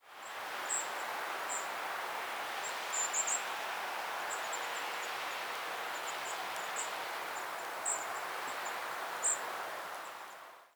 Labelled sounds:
Common Firecrest (Regulus ignicapilla)
- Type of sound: call, flight call
- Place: Gemeinde Koblach (near Koblach), Feldkirch District, Vorarlberg, Austria
- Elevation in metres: 420
- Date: 2022-09-07 07:30